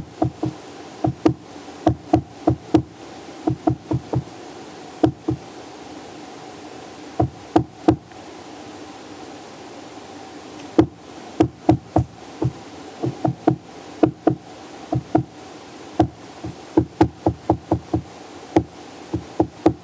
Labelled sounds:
Black Woodpecker (Dryocopus martius)
- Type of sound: drumming